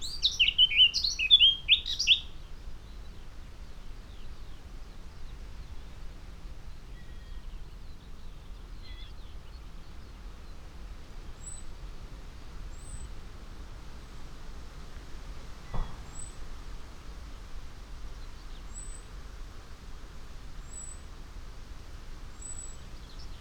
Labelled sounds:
Eurasian Blackcap (Sylvia atricapilla)